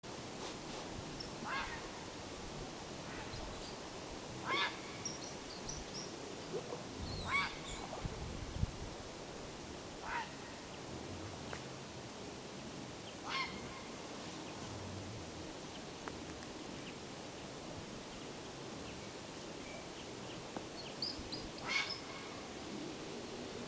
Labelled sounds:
Purple Heron (Ardea purpurea)
- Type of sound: flight call
- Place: Kharabalinskiy rayon, Astrakhanskaya oblast', Russian Federation
- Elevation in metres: -20
- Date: 2016-10-15 06:30